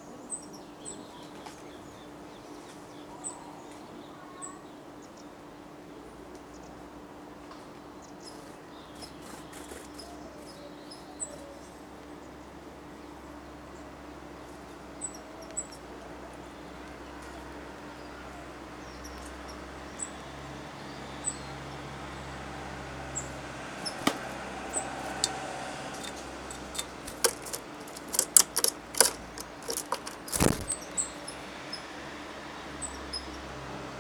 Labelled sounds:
Great Tit (Parus major)